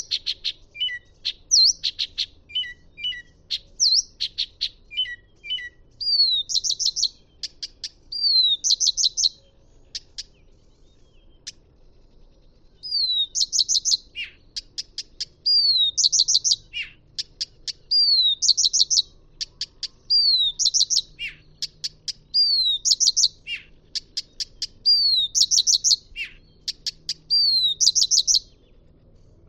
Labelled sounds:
Blyth's Reed Warbler (Acrocephalus dumetorum)
- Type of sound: song